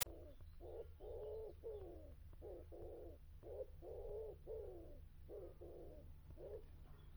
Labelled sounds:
Common Wood Pigeon (Columba palumbus)
- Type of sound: song
- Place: Narbolia, Provincia di Oristano, Sardegna, Italy
- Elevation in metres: 10
- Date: 2016-07-01 10:30